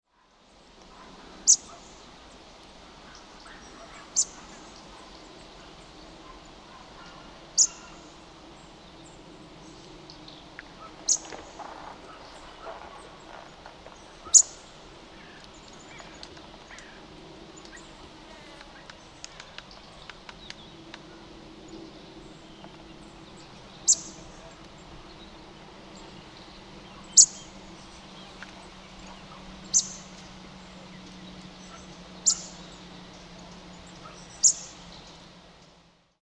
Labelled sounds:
European Robin (Erithacus rubecula)
- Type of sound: call
- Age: adult
- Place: Enseada de Espiñeiro, Arousa, Pontevedra, Galicia, Spain
- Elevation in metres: 0
- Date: 2022-09-03 13:30
- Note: Tsi call . Shrill call given by a possibly migrant. Its a very common call in autumm